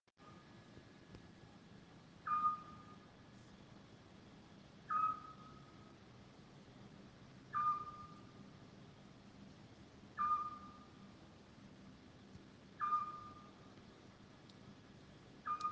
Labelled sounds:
Eurasian Scops Owl (Otus scops)
- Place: liqeni artificial, Tirana Albania, Albania
- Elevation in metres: 110
- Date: 2021-05-04 00:30
- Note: It drives me crazy every night outside my apartment window near the lake park. I've asked the locals but nobody could identify it for me. I'm just curious to see the face of the little dude who keeps me up at night